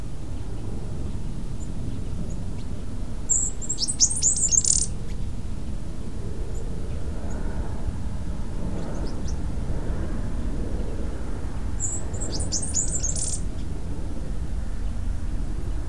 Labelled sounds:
Dusky Grasswren (Amytornis purnelli)
- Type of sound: Some background vehicle noise., call, song
- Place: Warumungu, Barkly Shire, Northern Territory, Australia
- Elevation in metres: 380
- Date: 2017-05-27 06:57
- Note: This is clipped from a much longer ARU recording so no further behavioural or physical observations are available